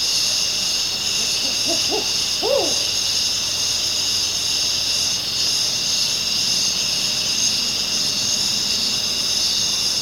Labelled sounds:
Black-and-white Owl (Strix nigrolineata)